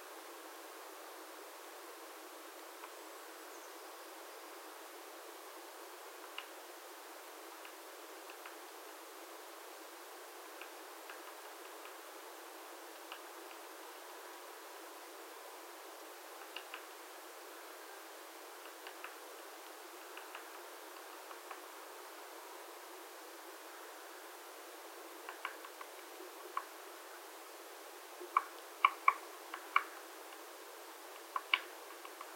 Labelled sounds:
Great Spotted Woodpecker (Dendrocopos major)
- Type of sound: drumming